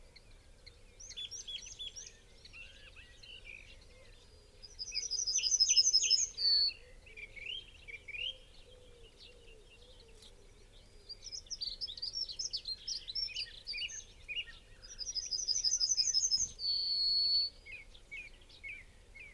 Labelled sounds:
Yellowhammer (Emberiza citrinella)
- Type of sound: song